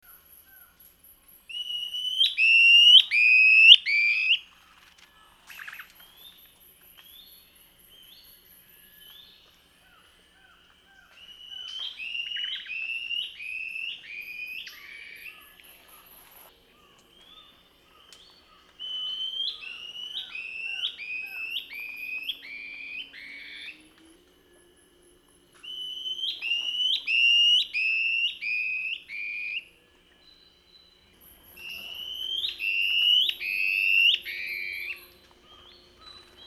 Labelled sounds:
White-throated Antbird (Oneillornis salvini)
- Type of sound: song
- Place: KM 632.5 track, Riberalta-Guayaramerin Road, Beni, Bolivia
- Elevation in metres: 170
- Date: 2013-08-31 06:35
- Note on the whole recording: song from two or three of a group of six birds moving separate from a flock of antswarm, in the understory of dense, selectively logged primary forest